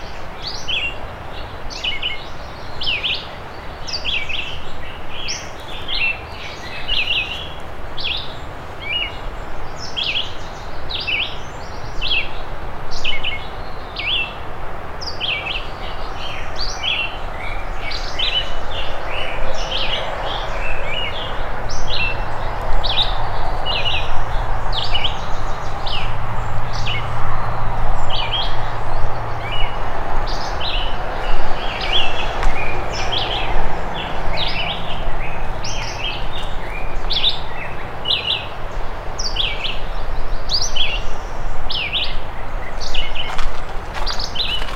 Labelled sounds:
Red-eyed Vireo (Vireo olivaceus)
- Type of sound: song